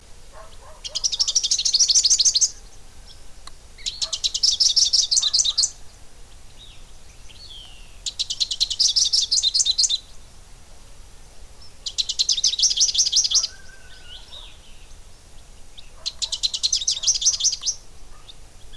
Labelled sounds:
Rufous-capped Warbler (Basileuterus rufifrons)
- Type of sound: song
- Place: Monte Alban, Oaxaca, Mexico
- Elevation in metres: 1500
- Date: 2001-03-13 06:30
- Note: ID certainty 100%. (Archiv. tape 122 side A track 9 seq. A)